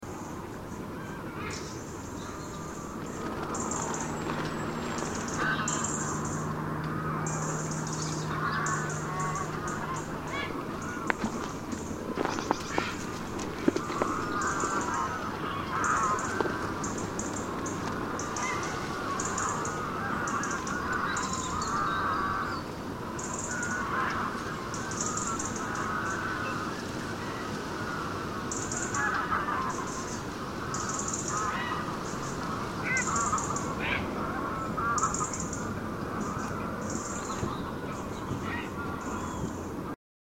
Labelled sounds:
European Robin (Erithacus rubecula)
- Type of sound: call
- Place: Birieux, La Dombes, Ain, France
- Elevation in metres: 280
- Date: 2018-09-29 07:30